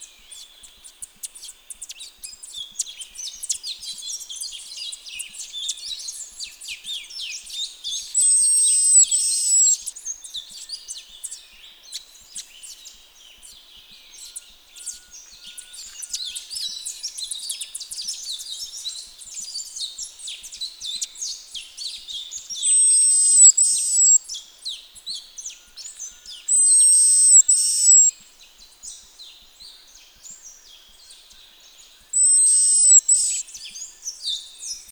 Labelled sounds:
Masked Tanager (Stilpnia nigrocincta)
- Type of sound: song?